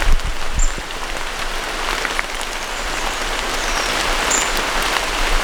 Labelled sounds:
Spotted Barbtail (Premnoplex brunnescens)
- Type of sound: call
- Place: Monte Verde Cloud Forest Reserve, Costa Rica
- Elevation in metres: 1700
- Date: 2013-05-30 08:38